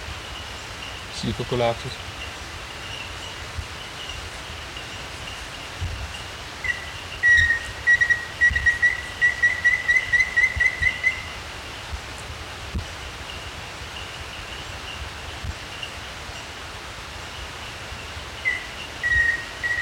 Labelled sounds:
Chestnut-naped Antpitta (Grallaria nuchalis)
- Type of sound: song